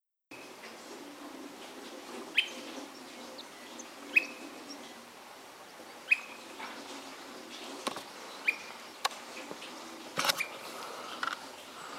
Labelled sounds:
Brown-crested Flycatcher (Myiarchus tyrannulus)
- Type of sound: call, song
- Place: Pousada Paraíso, Taquaril - Petrópolis - RJ, Brazil
- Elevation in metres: 1400
- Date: 2013-10-13 09:40